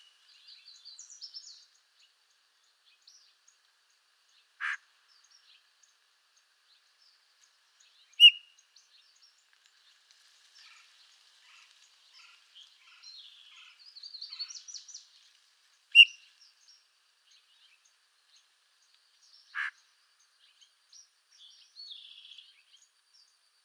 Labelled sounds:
Yellow-breasted Chat (Icteria virens)
- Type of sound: song